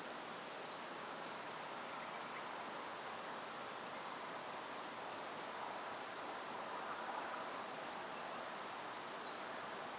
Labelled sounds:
Ortolan Bunting (Emberiza hortulana)
- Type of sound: nocturnal flight call
- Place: Arles centre - Elie Giraud, France
- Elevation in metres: 10
- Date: 2022-05-08 04:30